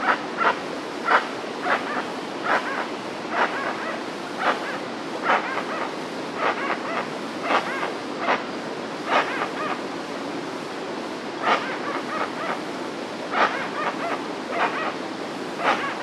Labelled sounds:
Dusky-legged Guan (Penelope obscura)